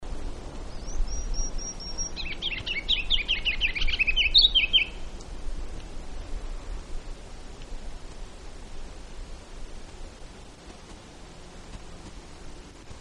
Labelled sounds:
Ruby-crowned Kinglet (Corthylio calendula)
- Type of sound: song
- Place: Birch Creek, Alaska, United States
- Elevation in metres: 418
- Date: 2013-07-07 13:53
- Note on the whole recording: Habitat of lowland spruce forest with moss and shrub floor surrounded by scattered muskeg ponds